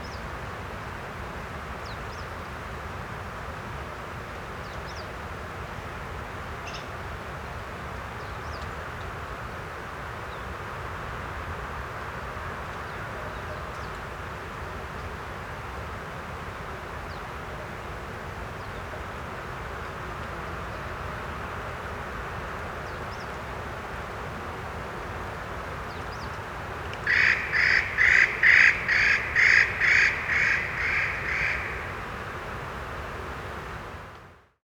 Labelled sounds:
Spotted Nutcracker (Nucifraga caryocatactes)
- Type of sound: call